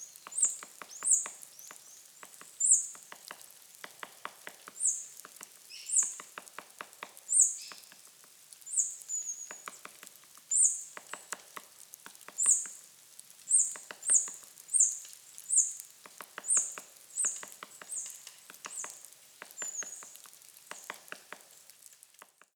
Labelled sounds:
Hawfinch (Coccothraustes coccothraustes)